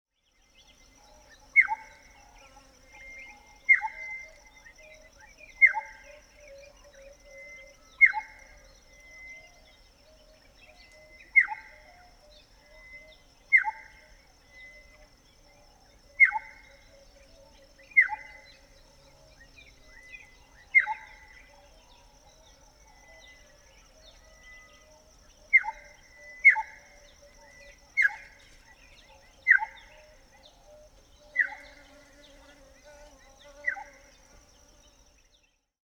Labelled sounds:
Black-headed Oriole (Oriolus larvatus)
- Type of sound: call
- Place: Kafue National Park, Zambia
- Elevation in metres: 1100
- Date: 2023-08-27 08:00